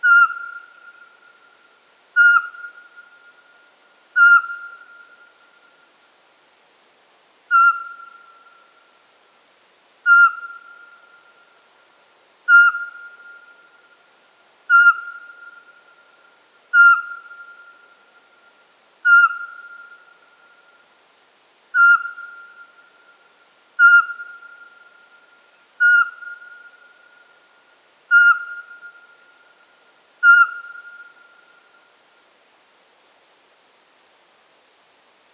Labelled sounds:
Eurasian Pygmy Owl (Glaucidium passerinum)
- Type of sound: song